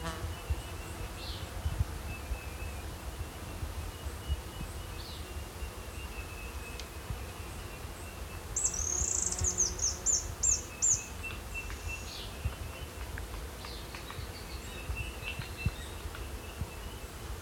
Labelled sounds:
Black-capped Tyrannulet (Phyllomyias nigrocapillus)